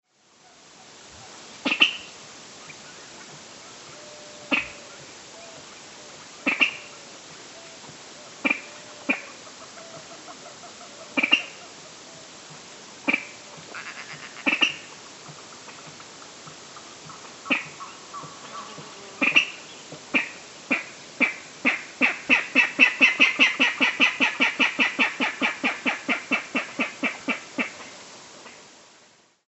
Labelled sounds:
Spotted Rail (Pardirallus maculatus)
- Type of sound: song
- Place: Acambuco, Tartagal, Salta, Argentina
- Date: 2005-08-10